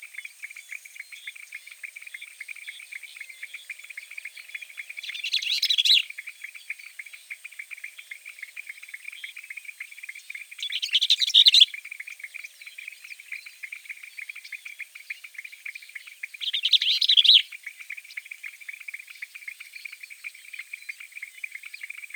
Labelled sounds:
Bell's Vireo (Vireo bellii)
- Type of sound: song
- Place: Privanzas Los Mochis Ahome, Sinaloa, Mexico
- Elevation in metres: 10
- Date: 2020-06-21 07:00